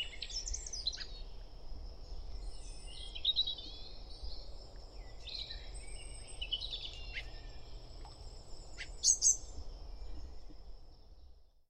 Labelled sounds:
Common Blackbird (Turdus merula)